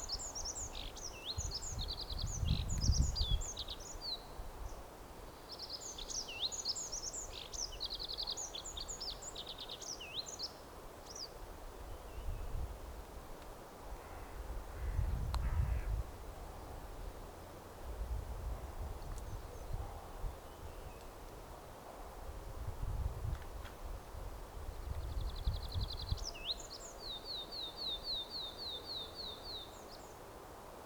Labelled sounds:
Olive-backed Pipit (Anthus hodgsoni)
- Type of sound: song